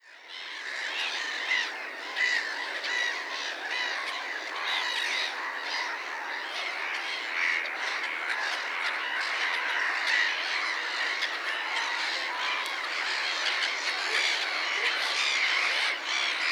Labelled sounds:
Black-headed Gull (Chroicocephalus ridibundus)
- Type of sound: alarm call, call, flight call
- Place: Gmina Goczałkowice-Zdrój (near Goczałkowice-Zdrój), Powiat pszczyński, śląskie, Poland
- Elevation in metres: 240
- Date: 2020-05-21 18:00